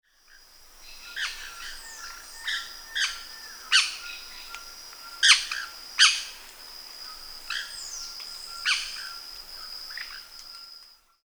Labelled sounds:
Crimson-bellied Parakeet (Pyrrhura perlata)
- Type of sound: canto em voo
- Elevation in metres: 90
- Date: 2018-07-03 08:50